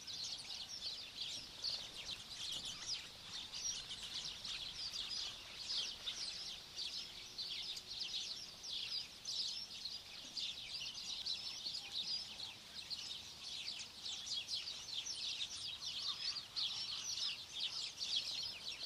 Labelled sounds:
Spanish Sparrow (Passer hispaniolensis)